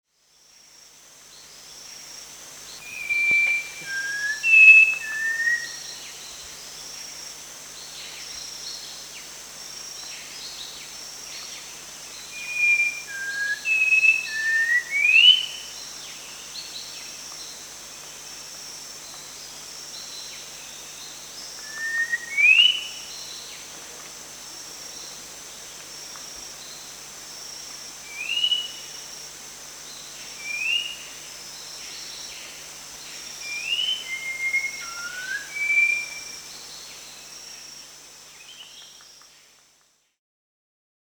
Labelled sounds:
Sooty-capped Babbler (Malacopteron affine)
- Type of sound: song
- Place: Danum Valley, Sabah, Borneo, Malaysia
- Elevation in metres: 240